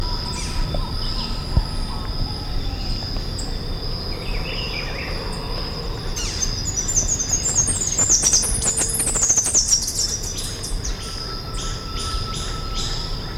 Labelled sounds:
Three-striped Warbler (Basileuterus tristriatus)
- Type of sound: call, song
- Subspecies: bessereri
- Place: Rancho Grande area, Aragua 1200 -, Venezuela
- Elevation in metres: 1400
- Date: 1995-03-25 06:00